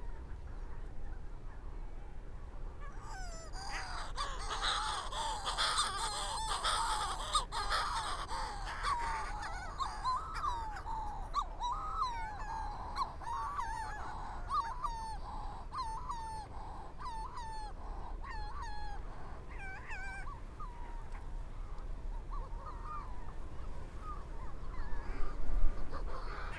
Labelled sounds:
Manx Shearwater (Puffinus puffinus)
- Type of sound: call